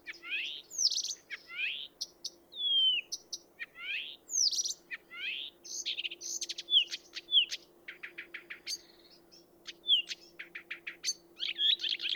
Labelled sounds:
Blyth's Reed Warbler (Acrocephalus dumetorum)
- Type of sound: song